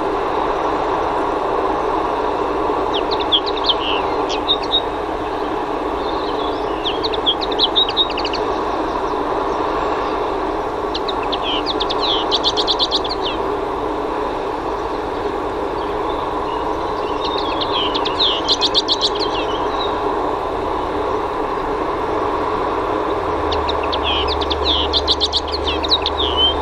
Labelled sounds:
Common Linnet (Linaria cannabina)
- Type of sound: song